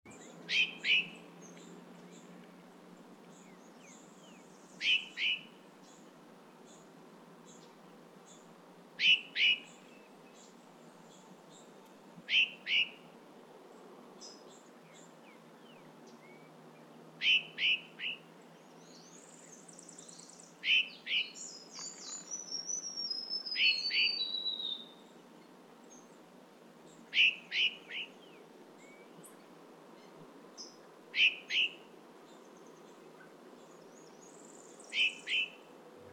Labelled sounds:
Pale-breasted Thrush (Turdus leucomelas)
- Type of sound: call
- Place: Córrego Cachoeira, Tapira, Minas Gerais, Brazil
- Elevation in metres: 1300
- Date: 2017-06-07 07:00